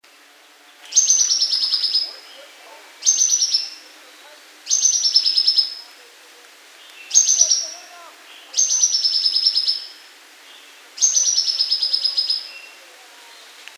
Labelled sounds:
Fork-tailed Sunbird (Aethopyga christinae)
- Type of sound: call
- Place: Tam Dao, Vietnam
- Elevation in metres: 1000
- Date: 2009-03-11